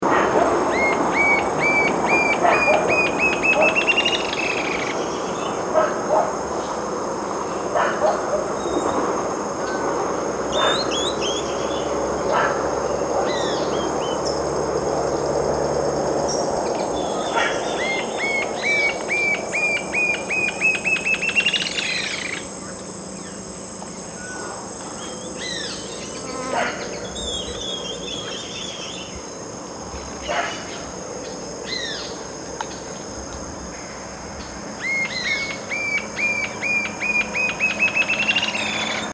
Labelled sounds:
White-chinned Jacamar (Galbula tombacea)
- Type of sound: song
- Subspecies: mentalis
- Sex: male
- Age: adult
- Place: Careiro, Amazonas, Brazil
- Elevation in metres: 20
- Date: 2020-07-09 16:00